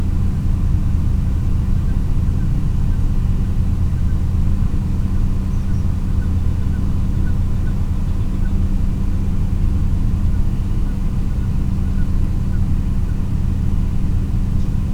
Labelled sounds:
Common Scoter (Melanitta nigra)
- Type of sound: nocturnal flight call
- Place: Skanörs södra stadspark, Vellinge Municipality, Skåne län, Sweden
- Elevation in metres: 0
- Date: 2020-09-15 01:48